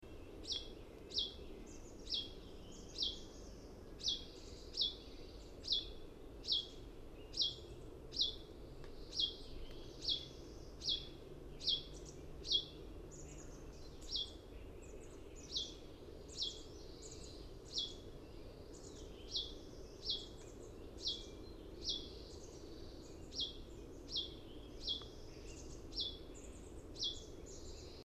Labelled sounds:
Hutton's Vireo (Vireo huttoni)
- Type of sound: song
- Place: Saanich (near Victoria), Capital, British Columbia, Canada
- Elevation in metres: 80
- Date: 2014-06-24 07:00